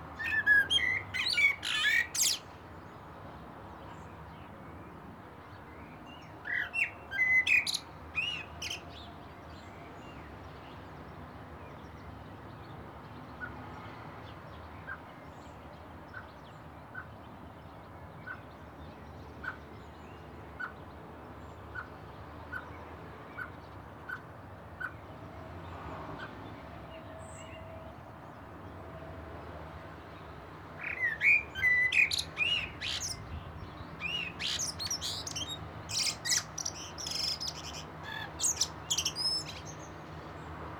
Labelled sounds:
Common Blackbird (Turdus merula)